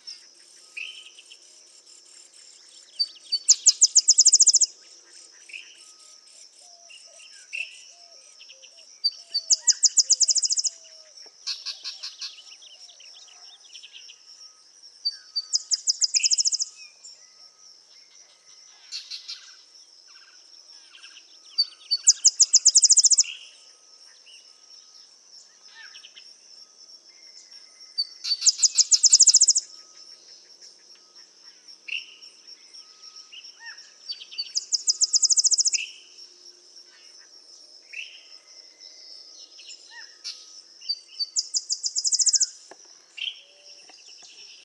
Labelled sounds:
Rufous-winged Sparrow (Peucaea carpalis)
- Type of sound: song